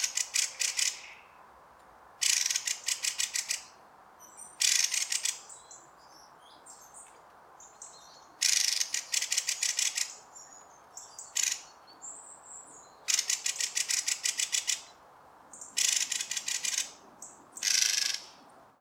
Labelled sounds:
Mistle Thrush (Turdus viscivorus)
- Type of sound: call